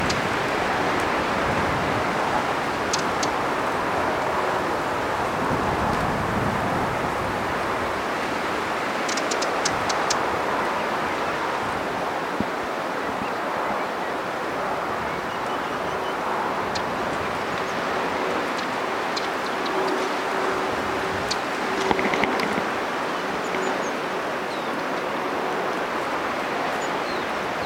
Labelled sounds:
Tristram's Warbler (Curruca deserticola)
- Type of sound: alarm call, call
- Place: Maxorata (near Antigua), Las Palmas, Canarias, Spain
- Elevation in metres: 60
- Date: 2018-01-15 13:00
- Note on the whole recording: Recording of a vagrant Tristram's Warbler on Fuerteventura